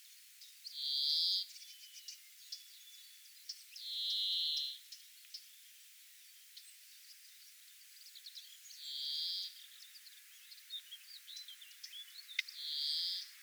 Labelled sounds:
European Greenfinch (Chloris chloris)
- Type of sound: call
- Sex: male
- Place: Plouzané, France
- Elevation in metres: 80
- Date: 2023-04-17 10:30
- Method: in the hand